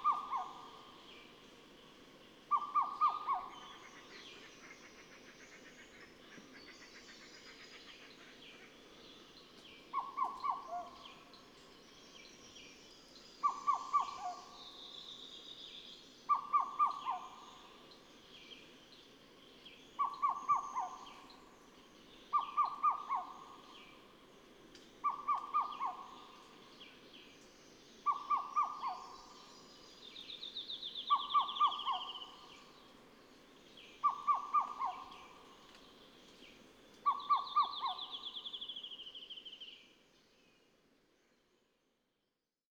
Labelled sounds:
Madagascar Cuckoo (Cuculus rochii)
- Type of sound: song